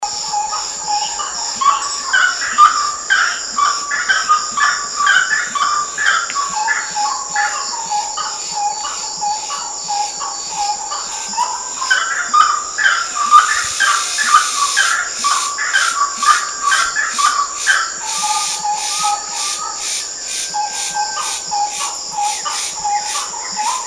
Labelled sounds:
Grey-cowled Wood Rail (Aramides cajaneus)
- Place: Amazonia Lodge, Alto Madre de Dios, Peru
- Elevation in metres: 500
- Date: 2008-09-02 17:30